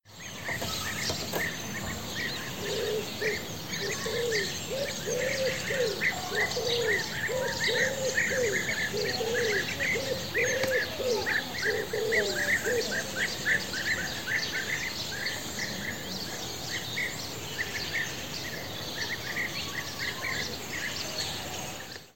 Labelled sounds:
European Bee-eater (Merops apiaster)
- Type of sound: flight call
- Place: Cuenca Alta del Manzanares (near Soto del Real), Madrid, Comunidad de Madrid, Spain
- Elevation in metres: 950
- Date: 2020-05-19 21:13